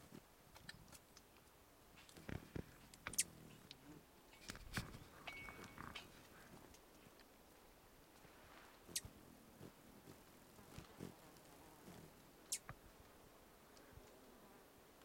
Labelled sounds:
Royal Sunangel (Heliangelus regalis)
- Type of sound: call
- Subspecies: regalis
- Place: 'Tepui' above cabañas Yankuam, Zamora-Chinchipe, Ecuador
- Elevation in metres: 1800
- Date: 2009-04-17 10:00